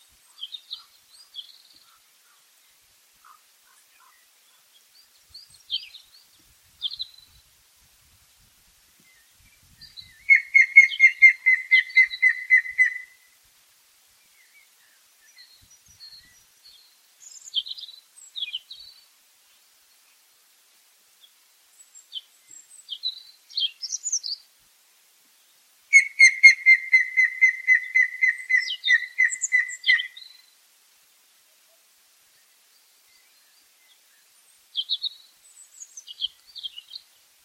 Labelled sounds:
Grey-headed Woodpecker (Picus canus)
- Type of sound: call